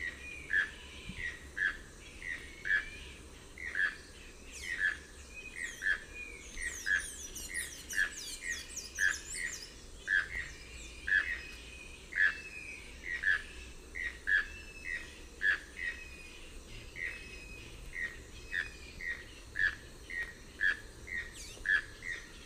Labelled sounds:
Channel-billed Toucan (Ramphastos vitellinus)
- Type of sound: song